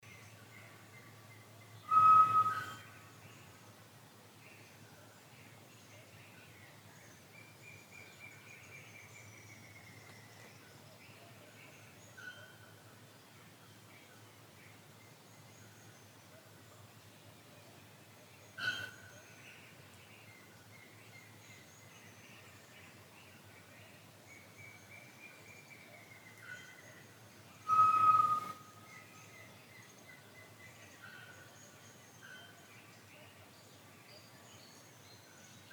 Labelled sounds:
Solitary Tinamou (Tinamus solitarius)
- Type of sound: song
- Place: Reserva Biológica do Tinguá, Nova Iguaçu, RJ, Brazil
- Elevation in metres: 750
- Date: 2021-07-28 06:30